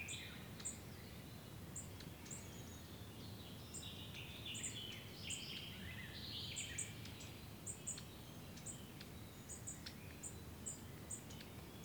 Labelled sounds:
Long-tailed Tit (Aegithalos caudatus)